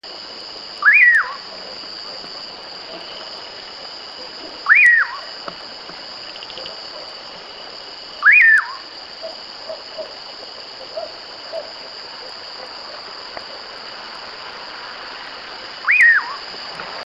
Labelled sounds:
Pauraque (Nyctidromus albicollis)
- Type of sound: song
- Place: Parque Ecológico do Guarapiranga, São Paulo, SP, Brazil
- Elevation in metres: 760
- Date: 2008-10-14 20:00